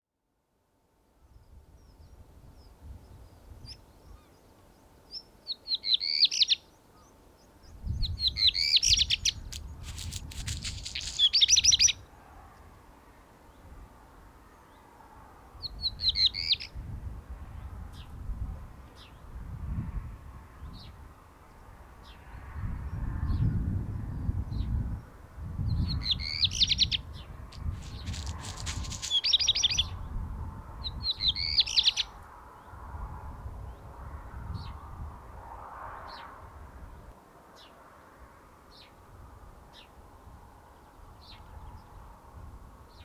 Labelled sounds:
Black Redstart (Phoenicurus ochruros)
- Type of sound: call, song
- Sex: male
- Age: adult
- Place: Great Britain, Kent, England, United Kingdom
- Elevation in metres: 10
- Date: 2022-03-26 05:45
- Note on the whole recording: - Tascam DR-40x - 2nd calendar year